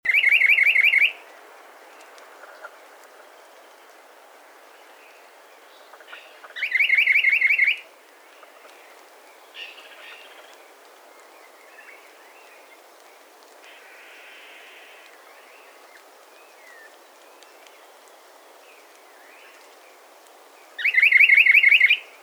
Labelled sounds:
Bar-winged Wren-Babbler (Spelaeornis troglodytoides)
- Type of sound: song
- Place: Mishmi Hills nr Muyudia Pass, Arunachal Pradesh, India
- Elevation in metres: 2600
- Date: 2013-04-08 15:44
- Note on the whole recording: Response of XC157923 to playback. [Subspecies here not clear to me]